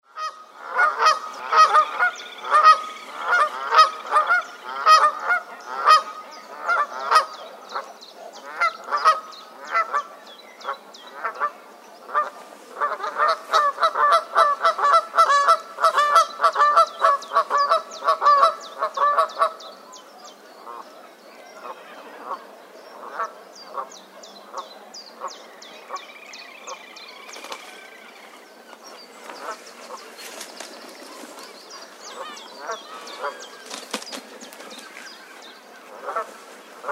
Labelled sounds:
Canada Goose (Branta canadensis)
- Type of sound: call
- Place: p11a, Meijendel, Wassenaar, ZH, Netherlands
- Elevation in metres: 3
- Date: 2012-03-29 07:25
- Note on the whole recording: Calls (warning?) of four birds, possibly two pairs. [52.124, 4.313]